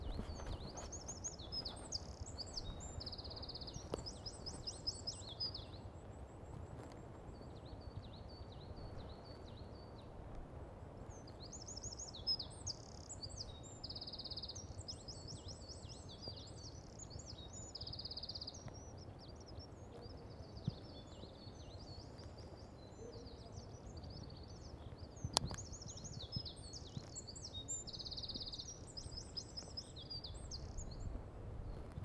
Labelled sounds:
Eurasian Wren (Troglodytes troglodytes)
- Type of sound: song
- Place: Myslivka, Dolyns'kyi district, Ivano-Frankivsk Oblast, Ukraine
- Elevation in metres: 1300
- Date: 2023-04-29 12:00